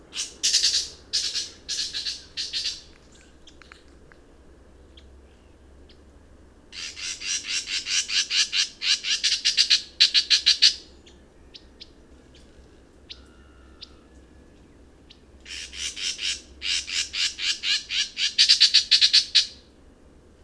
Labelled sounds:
Red-throated Ant Tanager (Habia fuscicauda)
- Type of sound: call
- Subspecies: salvini
- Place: Chemuyil predio el venado Tulum, Quintana Roo, Mexico
- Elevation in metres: 10
- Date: 2018-12-07 07:00
- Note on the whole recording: wildtronics mono amplified There are a very sharp song before the bentbill song and I have no clue Of what it could be